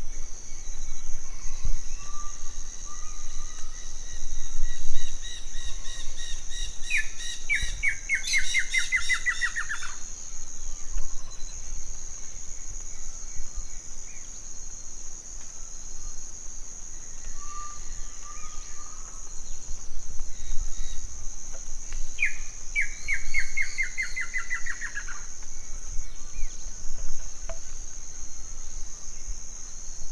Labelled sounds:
White-lined Antbird (Myrmoborus lophotes)
- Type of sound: song